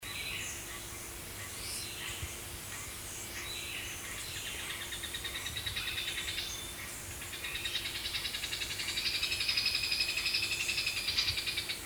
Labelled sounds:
Buff-fronted Foliage-gleaner (Dendroma rufa)
- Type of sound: song
- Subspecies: boliviana
- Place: Morona-Santiago: w-slope Cord. de Cutucú, Ecuador
- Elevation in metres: 1650
- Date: 2002-08-19 06:20